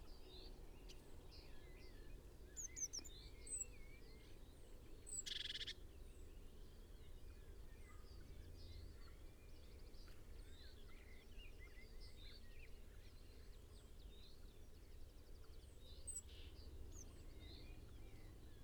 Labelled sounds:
Eurasian Blue Tit (Cyanistes caeruleus)
- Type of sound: call
- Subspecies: obscurus
- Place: Ryedale District (near West Lutton), North Yorkshire, England, United Kingdom
- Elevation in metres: 80
- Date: 2023-05-06 06:43